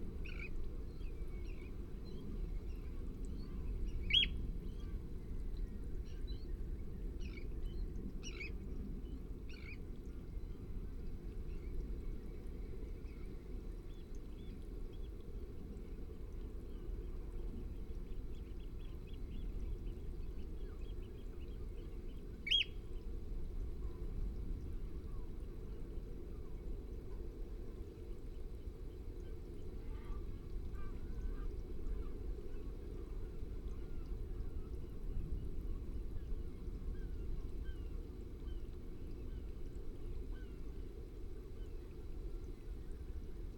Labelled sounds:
Eurasian Oystercatcher (Haematopus ostralegus)
- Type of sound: call